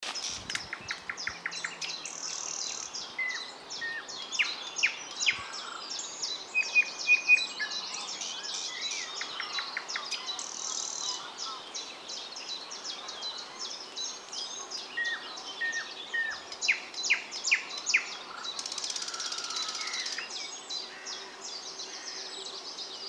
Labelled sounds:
Thrush Nightingale (Luscinia luscinia)
- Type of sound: song
- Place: Meinerswijk, Arnhem, Netherlands
- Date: 2010-05-29 11:06
- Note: song and rattle, same bird as 62073xc